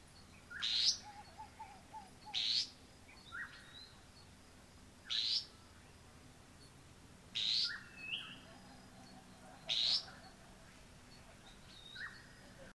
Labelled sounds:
Paperbark Flycatcher (Myiagra nana)
- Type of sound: call